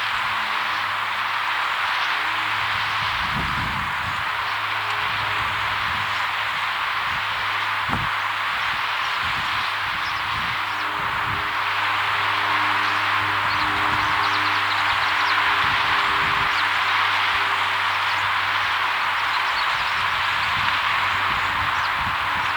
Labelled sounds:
Greenish Warbler (Phylloscopus trochiloides)